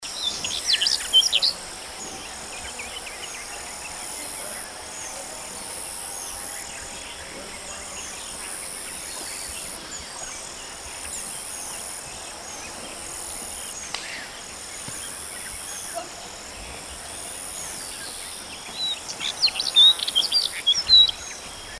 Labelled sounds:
African Stonechat (Saxicola torquatus)
- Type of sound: song
- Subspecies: salax
- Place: Lake Awing, Bamenda Highlands, Cameroon
- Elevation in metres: 2100
- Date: 2012-03-06
- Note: A lone male singing from a bush